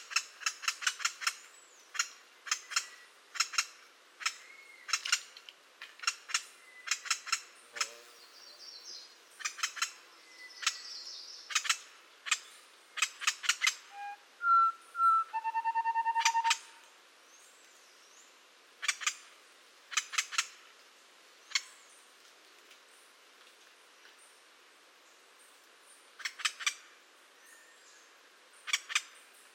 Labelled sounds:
Rufous-and-white Wren (Thryophilus rufalbus)